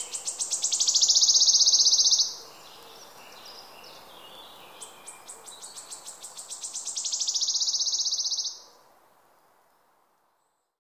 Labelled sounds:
Wood Warbler (Phylloscopus sibilatrix)
- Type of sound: song